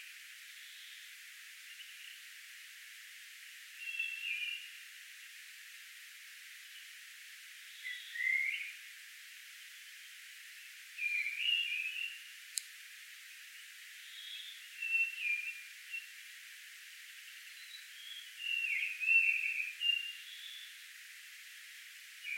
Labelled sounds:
Mistle Thrush (Turdus viscivorus)
- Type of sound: song